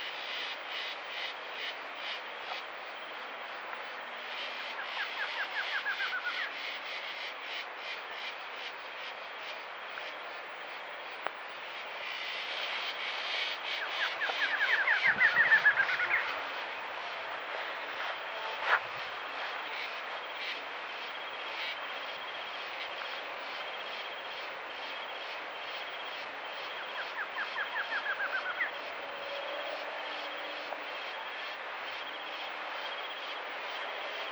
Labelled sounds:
Barred Antshrike (Thamnophilus doliatus)
- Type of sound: song